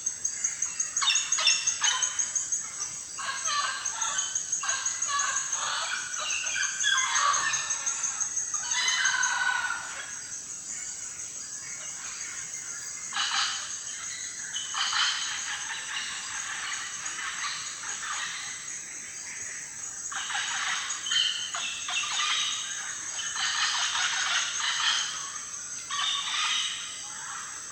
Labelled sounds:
Southern Mealy Amazon (Amazona farinosa)
- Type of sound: song